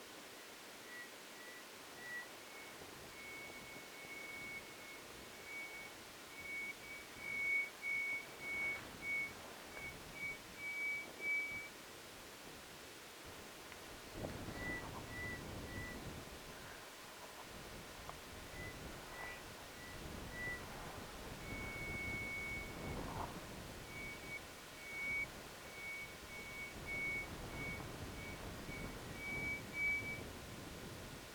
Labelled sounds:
Greater Hoopoe-Lark (Alaemon alaudipes)
- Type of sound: song
- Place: Aousserd road, Western Sahara, Morocco
- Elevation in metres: 300
- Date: 2015-03-12 08:30
- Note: edited for heavy wind noise